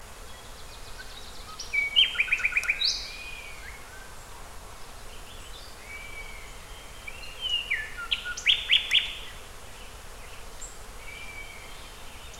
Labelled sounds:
Sinaloa Wren (Thryophilus sinaloa)
- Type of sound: song
- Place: Cerro de San Juan, Nayarit 1000 -, Mexico
- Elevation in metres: 1500
- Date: 2002-03-30 11:00